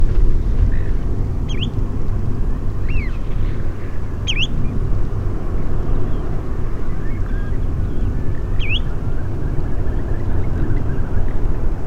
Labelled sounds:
Spotted Redshank (Tringa erythropus)
- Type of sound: flight call
- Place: Ireland (near Tacumshane), Wexford, County Wexford, Ireland
- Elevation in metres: 0
- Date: 2021-09-15 09:00